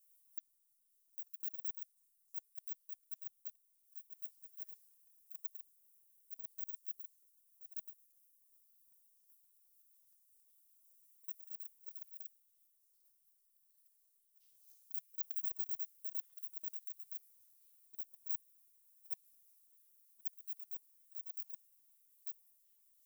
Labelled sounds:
Ligurian Alpine Bush-cricket (Anonconotus ligustinus)
- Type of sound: courtship song
- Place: Arrondissement de Nice (near Tende), Alpes-Maritimes, Provence-Alpes-Côte d'Azur, France
- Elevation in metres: 2200
- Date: 2023-08-23 08:00